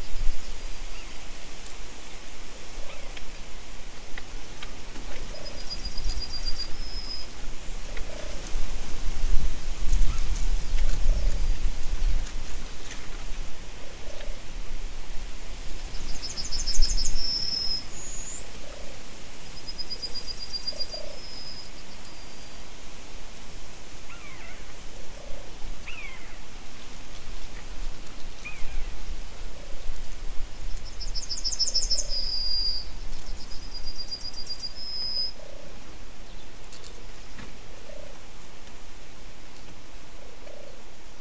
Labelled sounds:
Yellowhammer (Emberiza citrinella)
- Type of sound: song